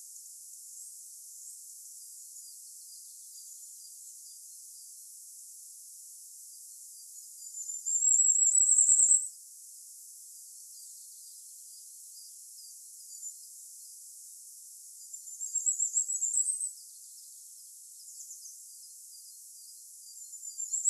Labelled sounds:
Common Firecrest (Regulus ignicapilla)